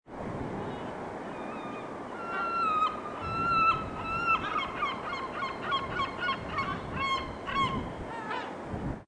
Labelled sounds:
Yellow-legged Gull (Larus michahellis)
- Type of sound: song
- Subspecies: atlantis
- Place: Montaña Clara, Lanzarote, Las Palmas, Canary Islands, Spain
- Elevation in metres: 200
- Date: 2020-01-25 06:00